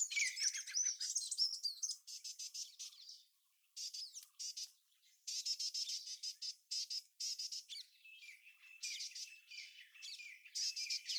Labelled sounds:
Hume's Whitethroat (Curruca althaea)
- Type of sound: call